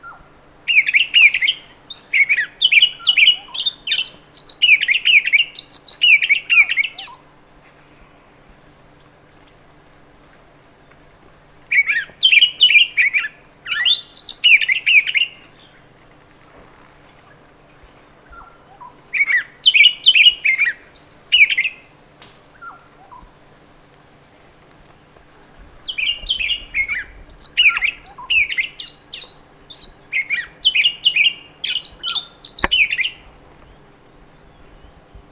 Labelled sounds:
White-throated Robin-Chat (Cossypha humeralis)
- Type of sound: song